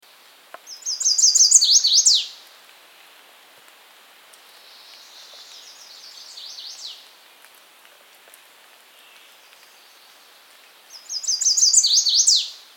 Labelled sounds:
Chestnut-sided Warbler (Setophaga pensylvanica)
- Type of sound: song
- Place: Bear Head Lake State Park, St. Louis, Minnesota, United States
- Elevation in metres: 450
- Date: 2012-05-20 08:00
- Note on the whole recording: Natural song from a male 5m up in a birch tree along trail. Some light rain noise